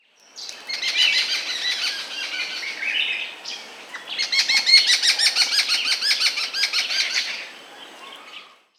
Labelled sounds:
Jungle Babbler (Argya striata)
- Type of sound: call
- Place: Bardia National Park, Bheri, Mid-Western Region, Nepal
- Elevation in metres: 180
- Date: 2012-12-10 16:30